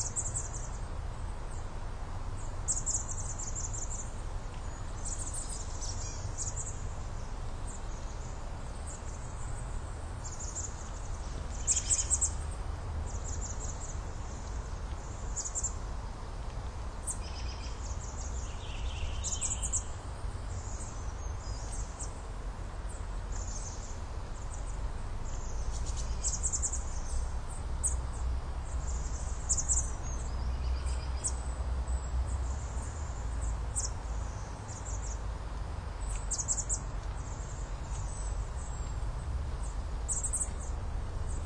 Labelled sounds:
Chestnut-backed Chickadee (Poecile rufescens)
- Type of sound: call